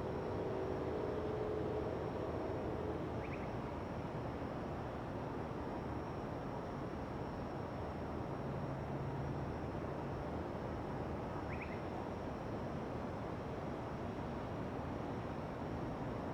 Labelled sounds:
Upland Sandpiper (Bartramia longicauda)
- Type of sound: flight call